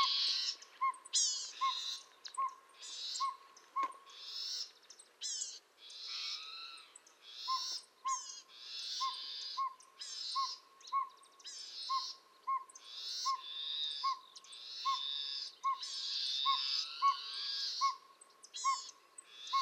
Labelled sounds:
Northern Pygmy Owl (Glaucidium californicum)